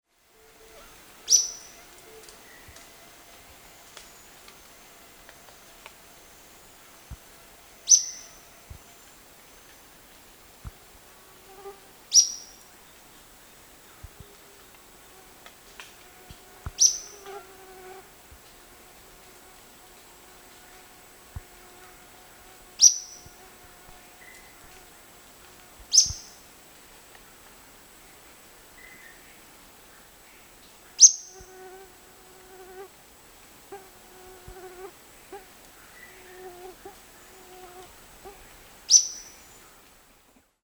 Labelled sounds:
Plain Xenops (Xenops minutus)
- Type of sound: call
- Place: Bolivia Estancia Caparu, Santa Cruz, Bolivia
- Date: 2006-01-22